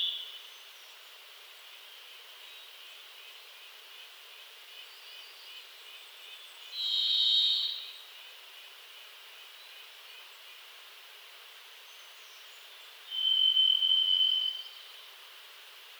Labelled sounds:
Varied Thrush (Ixoreus naevius)
- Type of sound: song